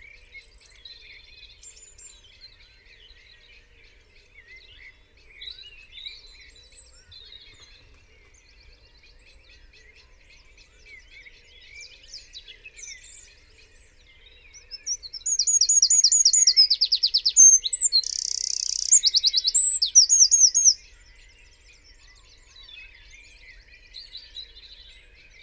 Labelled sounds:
Eurasian Wren (Troglodytes troglodytes)
- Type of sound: song